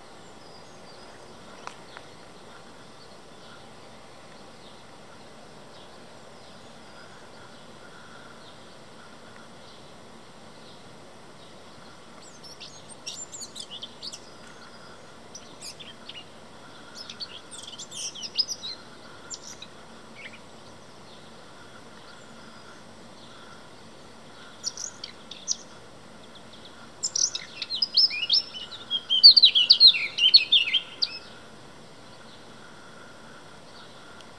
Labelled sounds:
Eurasian Blackcap (Sylvia atricapilla)
- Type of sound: song